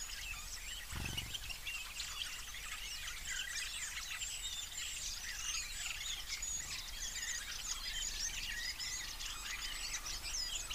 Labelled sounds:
Redwing (Turdus iliacus)